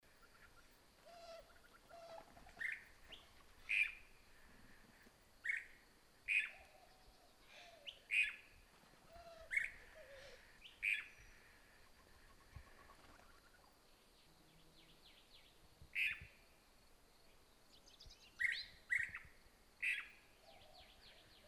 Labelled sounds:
Brown-crested Flycatcher (Myiarchus tyrannulus)
- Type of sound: call
- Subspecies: magister
- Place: Silver Creek, Cave Creek Canyon, Cochise County, Arizona, United States
- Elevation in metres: 1500
- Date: 2011-07-31 07:05
- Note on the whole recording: multiple birds, perhaps a family group; 2nd recording of this group on this date